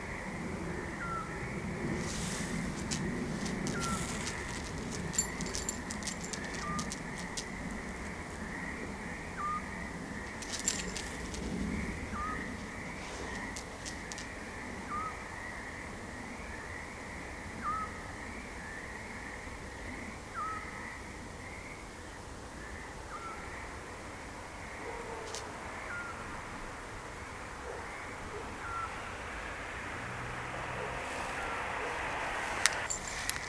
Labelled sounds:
Eurasian Scops Owl (Otus scops)
- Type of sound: song
- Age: adult
- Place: La Faute-sur-Mer, Vendée, Pays de la Loire, France
- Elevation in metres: 10
- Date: 2023-04-21 23:00